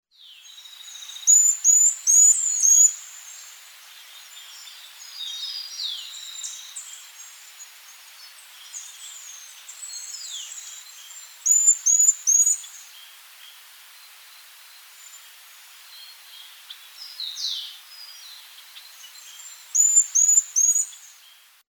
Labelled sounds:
White-tailed Tyrannulet (Mecocerculus poecilocercus)
- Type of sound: song
- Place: Napo: 'Cabañas San Isidro', 1-2 km SW Cosanga, Ecuador
- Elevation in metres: 2100